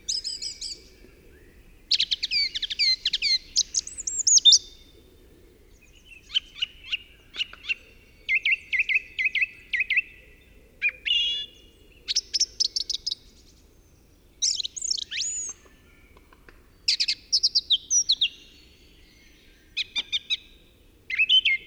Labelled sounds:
Song Thrush (Turdus philomelos)
- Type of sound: song